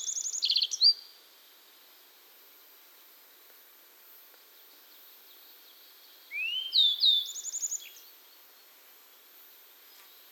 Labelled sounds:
Yellow-browed Bunting (Emberiza chrysophrys)
- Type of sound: song